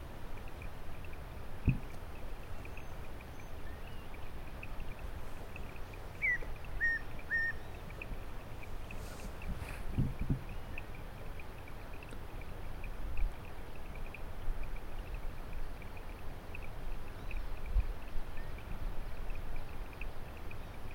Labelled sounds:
Tawny Antpitta (Grallaria quitensis)
- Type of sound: song